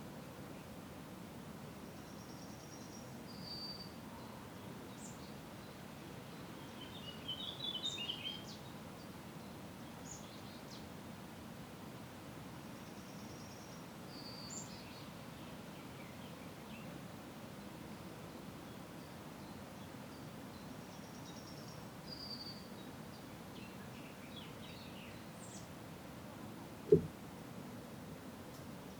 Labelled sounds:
Yellowhammer (Emberiza citrinella)